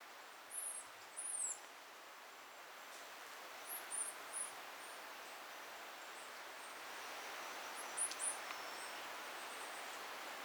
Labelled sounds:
Glistening-green Tanager (Chlorochrysa phoenicotis)
- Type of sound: song
- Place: Reserva Natural río Ñambí, Vereda el Barro, Altaquer, Barbacoas, Nariño., Colombia
- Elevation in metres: 1300
- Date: 2014-01-23 12:50
- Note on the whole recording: Two birds perched. Distance: 30 m to mic. ID accurancy: 100%. Habitat: Subcanopy of low montane rain forest. Code: NAMBI _1379. TASCAM DR 100 MKII with Sennheiser ME 66